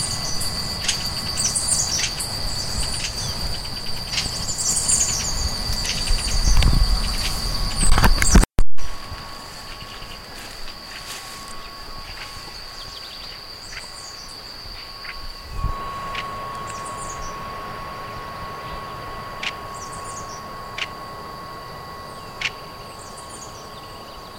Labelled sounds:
Ringed Kingfisher (Megaceryle torquata)
- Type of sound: flight call